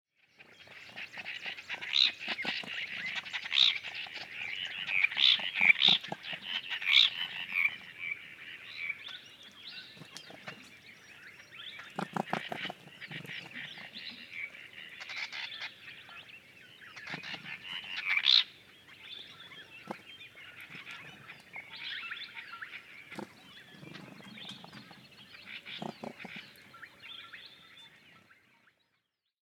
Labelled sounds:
Cape Batis (Batis capensis)
- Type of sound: call
- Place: Makhado Local Municipality (near Louis Trichardt), Vhembe District Municipality, Limpopo, South Africa
- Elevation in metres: 1100
- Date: 2023-09-03 07:30